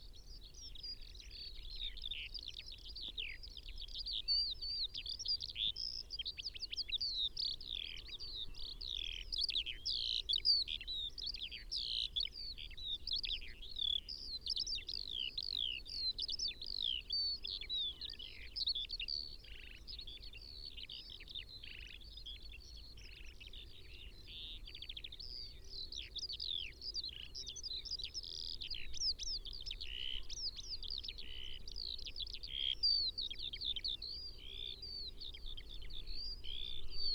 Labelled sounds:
Eurasian Skylark (Alauda arvensis)
- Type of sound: song
- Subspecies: arvensis
- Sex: male
- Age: adult
- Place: Ryedale District (near West Lutton), North Yorkshire, England, United Kingdom
- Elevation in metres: 120
- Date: 2023-07-06 07:15